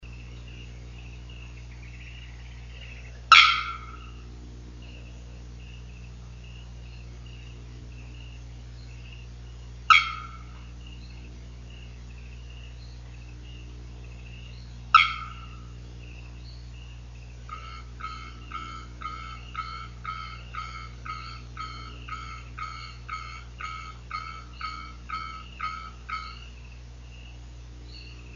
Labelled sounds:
Bearded Bellbird (Procnias averano)
- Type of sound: song
- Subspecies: averano
- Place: Araripe National Forest, Crato, Ceará State, Brazil
- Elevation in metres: 600
- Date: 2005-01-29 08:40